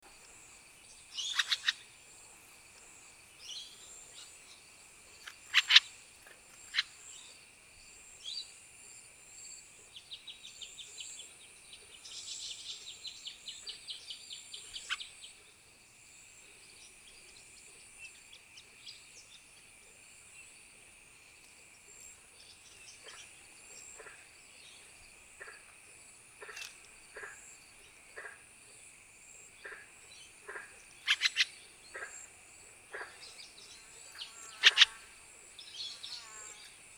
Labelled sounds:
Brown-backed Honeyeater (Ramsayornis modestus)
- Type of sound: call
- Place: Abbatoir Swamp, Julatten, Queensland, Australia
- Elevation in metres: 400
- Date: 2015-12-31 16:45